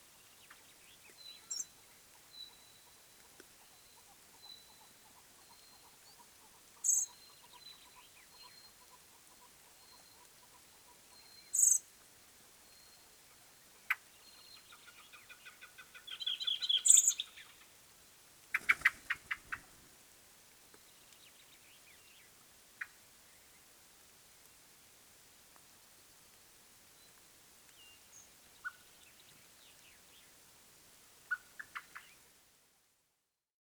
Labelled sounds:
Common Blackbird (Turdus merula)
- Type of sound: call